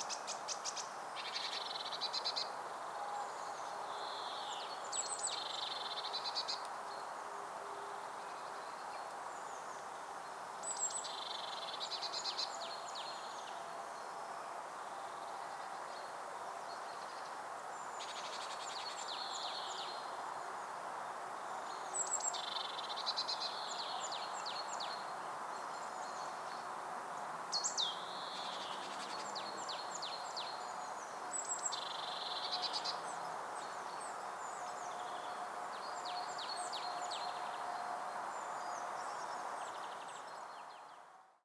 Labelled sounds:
Marsh Tit (Poecile palustris)